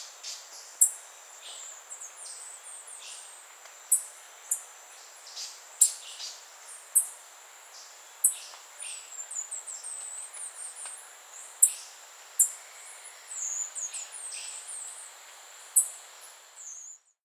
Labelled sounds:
Orange-billed Sparrow (Arremon aurantiirostris)
- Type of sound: call
- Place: Reserva Natural La Isla Escondida, Orito, Putumayo, Colombia
- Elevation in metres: 850
- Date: 2020-12-10 09:30